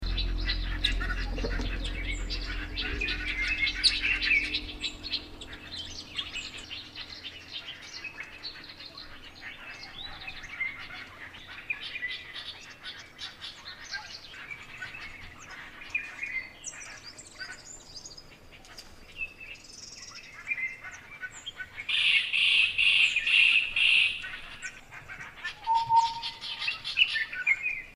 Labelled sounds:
Black-throated Wattle-eye (Platysteira peltata)
- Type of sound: call
- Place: South Luangwa National Park Home, Zambia
- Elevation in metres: 520
- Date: 2007-07-10 06:15